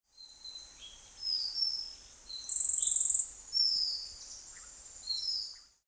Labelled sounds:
Chestnut-backed Sparrow-Weaver (Plocepasser rufoscapulatus)
- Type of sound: call
- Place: Mwekera Forestry College, Kitwe, Copperbelt, Zambia
- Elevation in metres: 1200
- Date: 2020-04-19